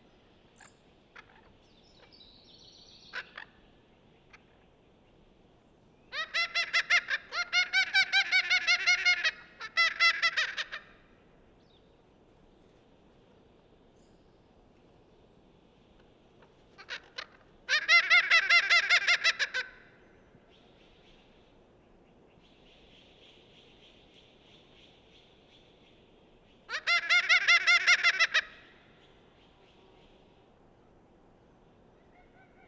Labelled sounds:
Maroon-fronted Parrot (Rhynchopsitta terrisi)
- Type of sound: call